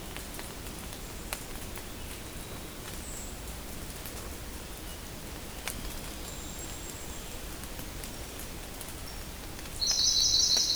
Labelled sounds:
Siberian Blue Robin (Larvivora cyane)
- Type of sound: song